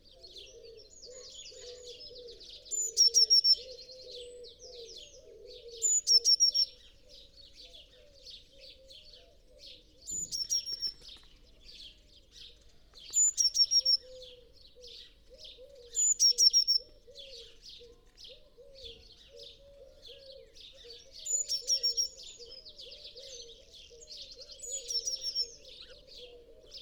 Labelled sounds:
Eurasian Blue Tit (Cyanistes caeruleus)
- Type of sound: call
- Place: Ryedale District (near Helperthorpe), North Yorkshire, England, United Kingdom
- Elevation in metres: 80
- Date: 2017-04-30 05:27